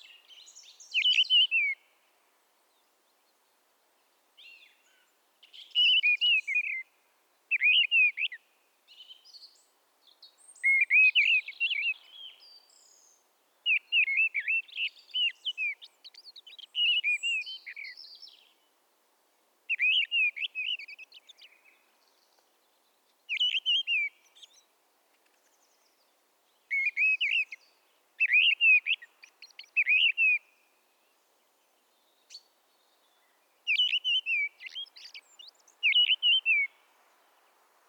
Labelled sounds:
Mistle Thrush (Turdus viscivorus)
- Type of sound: song